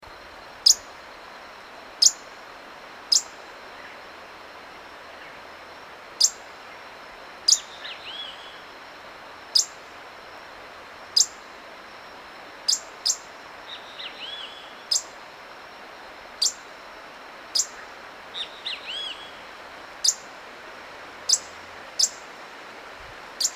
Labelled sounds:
Yellow-lored Tody-Flycatcher (Todirostrum poliocephalum)
- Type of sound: call
- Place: Reserva Feliciano Miguel Abdala, Brazil
- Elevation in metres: 400
- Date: 2015-08-11 16:30